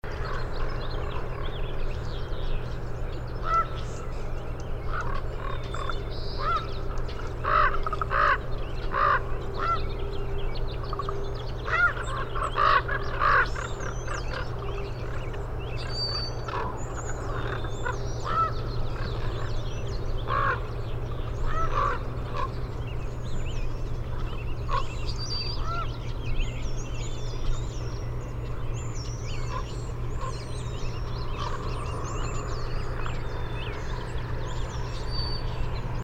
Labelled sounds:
Northern Raven (Corvus corax)
- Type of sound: call
- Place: Martindale Flats, Central Saanich, Vancouver Island, BC, Canada
- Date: 2013-03-30 06:59
- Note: ~80 birds flying northeast at dawn Recorded on a Marantz PMD661 recorder using a Sennheiser ME66 microphone